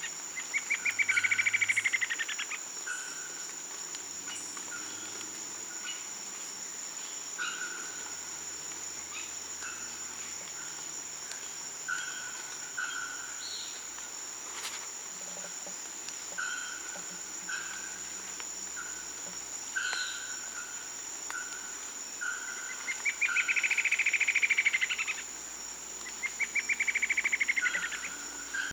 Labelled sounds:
Bahia Antwren (Herpsilochmus pileatus)